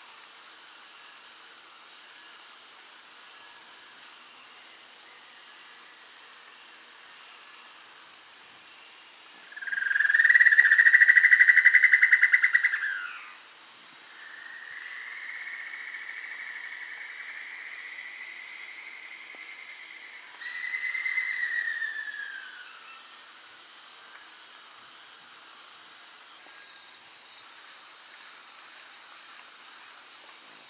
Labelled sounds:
Cinnamon-throated Woodcreeper (Dendrexetastes rufigula)
- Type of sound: song